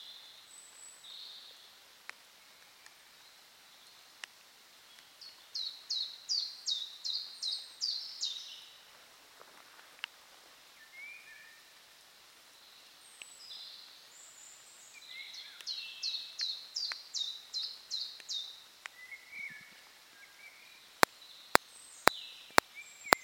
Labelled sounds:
Common Chiffchaff (Phylloscopus collybita)
- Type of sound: song